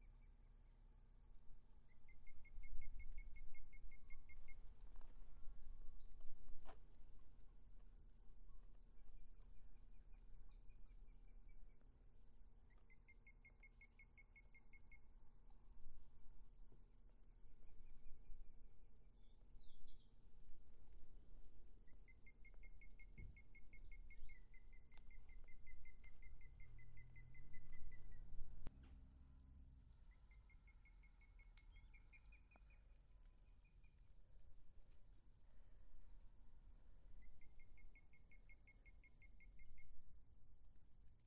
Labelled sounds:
Olive-crowned Crescentchest (Melanopareia maximiliani)
- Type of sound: song